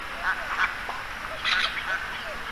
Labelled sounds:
Scarlet Ibis (Eudocimus ruber)
- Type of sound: call
- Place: Morrocoy NP, Falcon, Venezuela
- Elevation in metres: 0
- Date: 2000-08-10 08:00
- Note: ID certainty 90%. (Archiv. tape 116 side A track 13 seq. B)